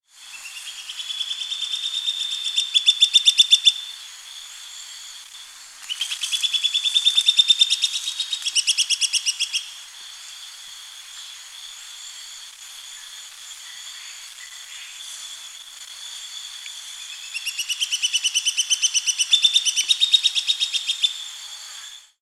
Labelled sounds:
Tiny Hawk (Accipiter superciliosus)
- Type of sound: call
- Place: Rio Grande area, Bolivar, Venezuela
- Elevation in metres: 100
- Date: 1994-06-30 08:00
- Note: ID certainty 100%. (Archiv. tape 11 side A track 1 seq. A)